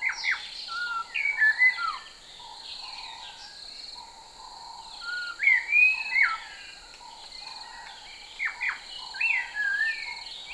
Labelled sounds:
Rufous-tailed Palm Thrush (Cichladusa ruficauda)
- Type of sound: song